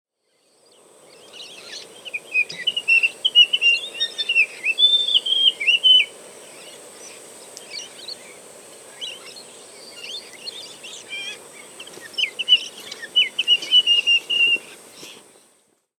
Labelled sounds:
Mangrove Gerygone (Gerygone levigaster)
- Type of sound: song
- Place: Boonooroo, Fraser Coast Regional, Queensland, Australia
- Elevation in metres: 0
- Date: 2022-02-13 08:30